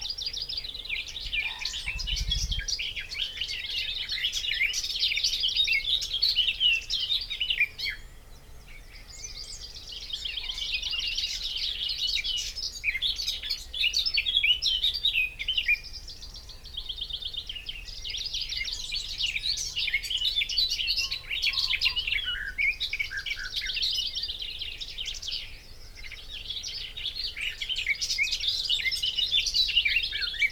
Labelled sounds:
Garden Warbler (Sylvia borin)
- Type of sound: song